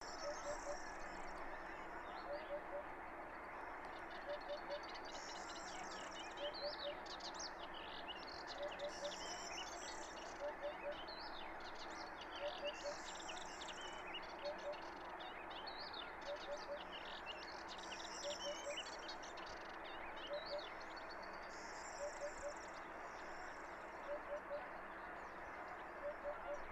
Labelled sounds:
Eurasian Hoopoe (Upupa epops)
- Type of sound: song
- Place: Comarca de Antequera (near Fuente de Piedra), Málaga, Andalucía, Spain
- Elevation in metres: 420
- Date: 2015-04-23 07:30